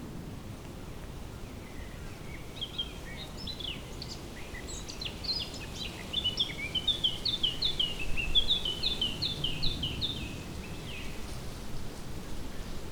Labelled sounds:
Eurasian Blackcap (Sylvia atricapilla)
- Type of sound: song